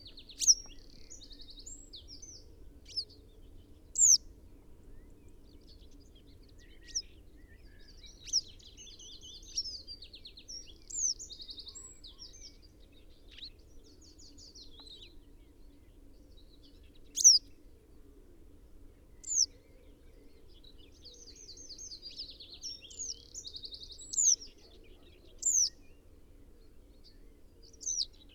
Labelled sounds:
Western Yellow Wagtail (Motacilla flava)
- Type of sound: call, flight call
- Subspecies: flavissima
- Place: Ryedale District, (near Helperthorpe), North Yorkshire, England, United Kingdom
- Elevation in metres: 80
- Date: 2019-05-06 06:55